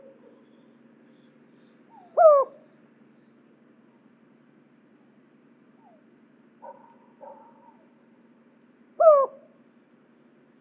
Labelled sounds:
Collared Scops Owl (Otus lettia)
- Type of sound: song
- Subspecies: erythrocampe
- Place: Pak Sha O, Sai Kung District, New Territories, Hong Kong, China
- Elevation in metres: 70
- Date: 2021-01-03 19:30
- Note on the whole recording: Evergreen broadleaf secondary forest. Normalised, 10dB NR, 24dB LP 3kHz